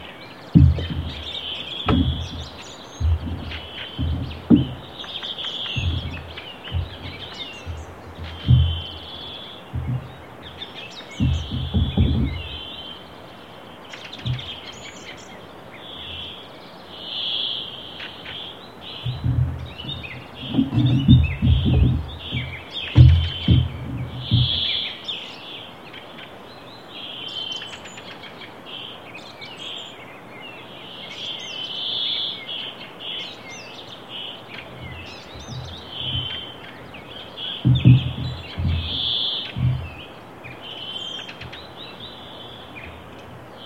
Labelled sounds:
Fieldfare (Turdus pilaris)
- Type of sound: song